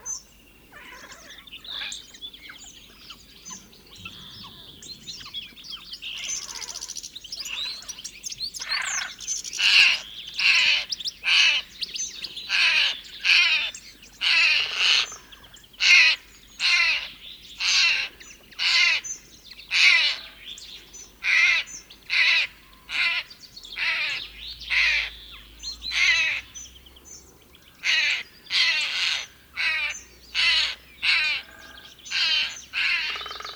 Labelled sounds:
Eurasian Jay (Garrulus glandarius)